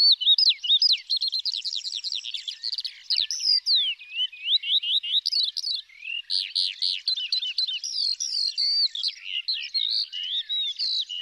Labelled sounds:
Eurasian Skylark (Alauda arvensis)
- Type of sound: song